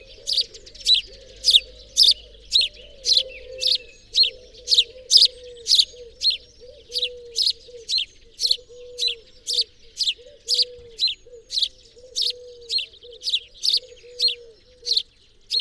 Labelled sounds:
Eurasian Tree Sparrow (Passer montanus)
- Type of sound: call
- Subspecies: montanus
- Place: Ryedale District (near Helperthorpe), North Yorkshire, England, United Kingdom
- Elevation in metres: 80
- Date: 2018-04-22 04:08